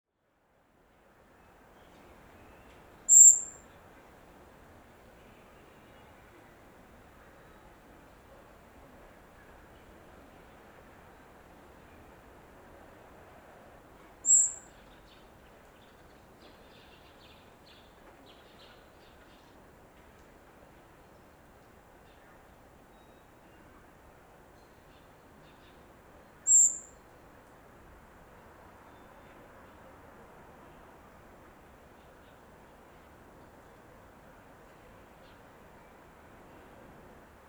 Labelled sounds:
Grey-backed Thrush (Turdus hortulorum)
- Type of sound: call
- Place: Tianlin Community, Shanghai, China
- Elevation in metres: 10
- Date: 2023-03-26 18:07